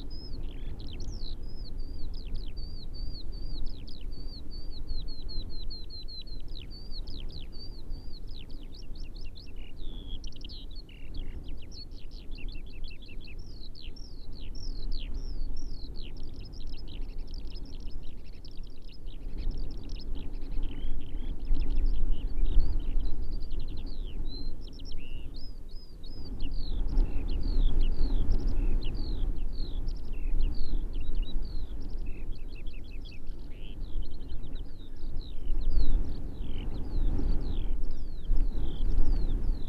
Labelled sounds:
Eurasian Skylark (Alauda arvensis)
- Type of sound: song